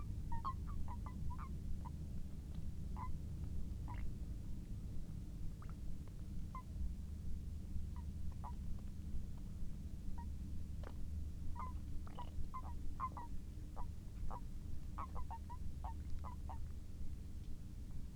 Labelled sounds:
Common Toad (Bufo bufo)
- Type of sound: advertisement call